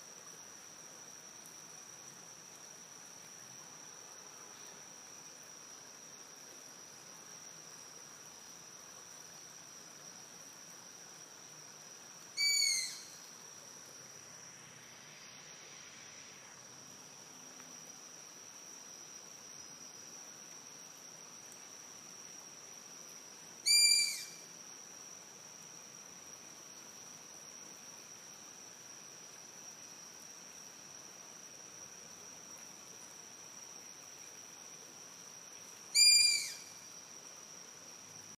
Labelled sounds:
Striped Owl (Asio clamator)
- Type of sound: llamado